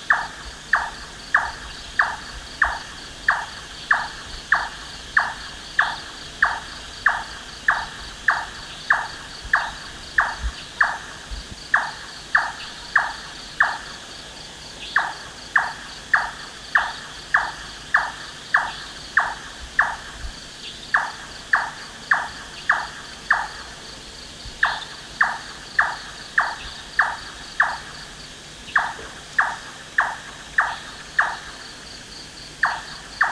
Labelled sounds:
Large-tailed Nightjar (Caprimulgus macrurus)
- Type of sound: song